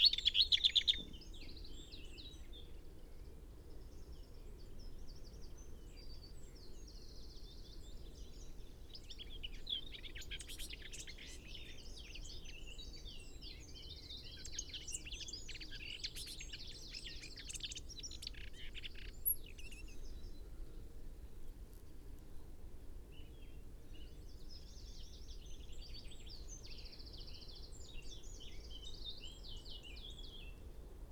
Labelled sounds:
Lesser Whitethroat (Curruca curruca)
- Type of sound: song